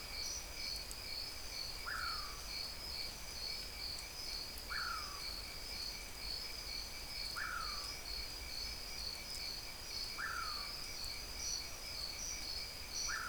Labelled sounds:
Ocellated Poorwill (Nyctiphrynus ocellatus)
- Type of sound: song